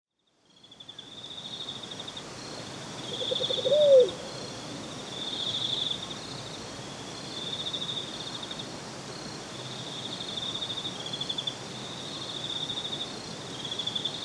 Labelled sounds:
Southern White-faced Owl (Ptilopsis granti)
- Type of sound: song
- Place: Manyeleti Game Reserve, South Africa
- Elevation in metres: 360
- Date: 2023-08-30 22:00